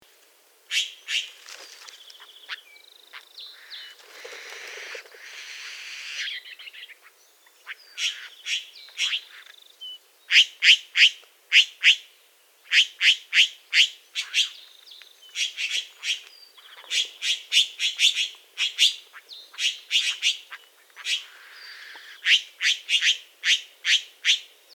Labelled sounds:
Mexican Jay (Aphelocoma wollweberi)
- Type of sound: begging call, call
- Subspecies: couchii
- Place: Boot Springs Trail, Big Bend National Park, Brewster Co., Texas, United States
- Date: 2009-05-18 09:00
- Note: calls from a juvenile bird, including begging calls, followed by calls from the flock of adult birds